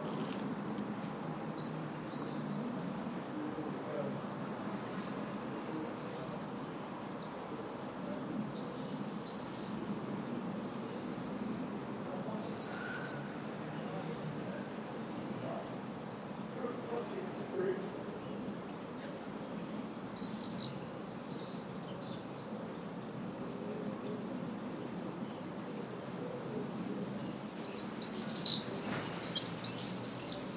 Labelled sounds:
Common Swift (Apus apus)
- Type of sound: call